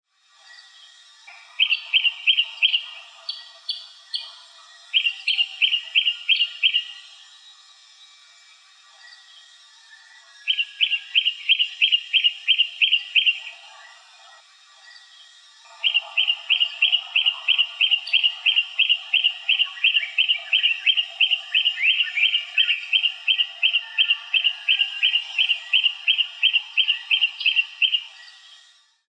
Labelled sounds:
Yellow-breasted Apalis (Apalis flavida)
- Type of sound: song
- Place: Sanje, Morogoro, Tanzania
- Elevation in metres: 300
- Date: 2011-10-26 06:08
- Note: One adult singing in secondary forest near a garden